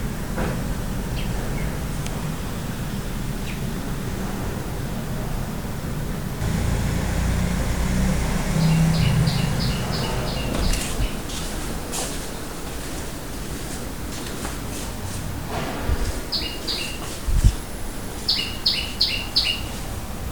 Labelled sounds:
Common Tailorbird (Orthotomus sutorius)
- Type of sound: call, drumming
- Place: SS 22, Petaling Jaya, Selangor, Malaysia
- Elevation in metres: 40
- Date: 2013-09-14 11:21